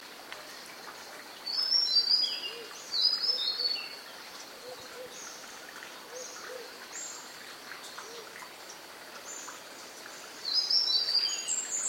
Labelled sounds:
Arafura Fantail (Rhipidura dryas)
- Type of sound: song
- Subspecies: semicollaris
- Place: Hutan Nostalgia, Alor Island, Indonesia
- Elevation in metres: 40
- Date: 2012-08-08 08:00